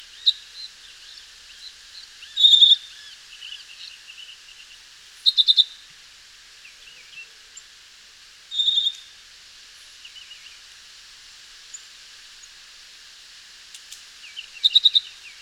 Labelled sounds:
Yellow-throated Euphonia (Euphonia hirundinacea)
- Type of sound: call
- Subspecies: hirundinacea
- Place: Bahia Principe Tulum, Quintana Roo, Mexico
- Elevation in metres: 10
- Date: 2019-05-02 12:30